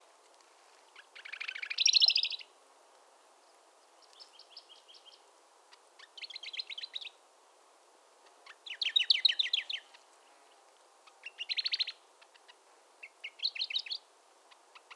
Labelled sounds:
Radde's Warbler (Phylloscopus schwarzi)
- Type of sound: song
- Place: Dzhidinsky District, Buryatiya Republits, Russian Federation
- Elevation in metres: 1400
- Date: 2019-06-01 08:00
- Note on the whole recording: Shy and little powerful song, can be a bird of the previous year